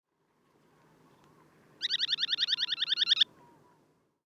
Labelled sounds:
Semipalmated Sandpiper (Calidris pusilla)
- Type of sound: alarm call
- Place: Barrow, North Slope Borough, Alaska, United States
- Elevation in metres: 0
- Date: 2017-06-14 22:23